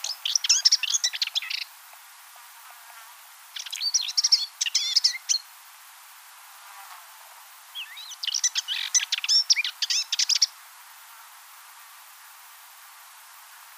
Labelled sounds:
Western Subalpine Warbler (Curruca iberiae)
- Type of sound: song
- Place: Cabo de Gata, Almería, Andalucía, Spain
- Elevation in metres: 50
- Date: 2017-04-05 13:30
- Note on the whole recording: Mediterranean scrubland/maquis vegetation on stony slope near coast